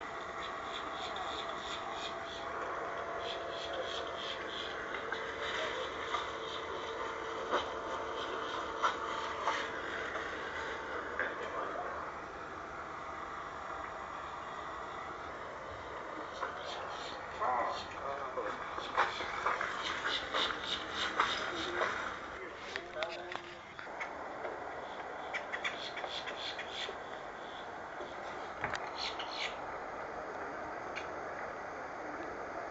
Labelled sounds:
Boat-tailed Grackle (Quiscalus major)
- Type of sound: call, song
- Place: Federal Point (near Kure Beach), New Hanover, North Carolina, United States
- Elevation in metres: 0
- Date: 2000-10-15 14:00